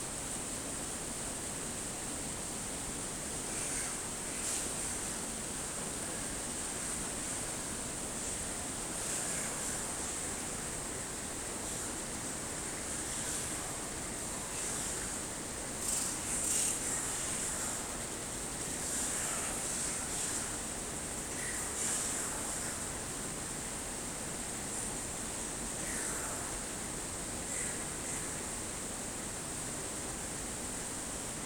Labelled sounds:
Oilbird (Steatornis caripensis)
- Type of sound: flight call